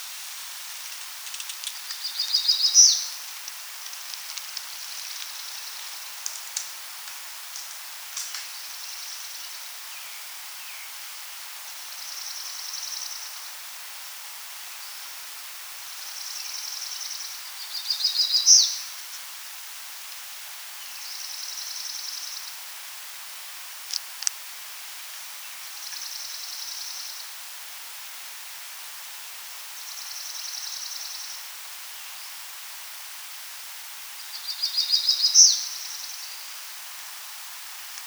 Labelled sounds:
Black-throated Grey Warbler (Setophaga nigrescens)
- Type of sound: song
- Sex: male
- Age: adult
- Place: Tryon Creek State Natural Area, Multnomah County, Oregon, United States
- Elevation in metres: 80
- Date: 2018-04-28 10:30
- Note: Warbler singing in mixed deciduous/coniferous forest on edge of natural area within 0.25 miles of suburban homes. Recorded with Android Kyocera phone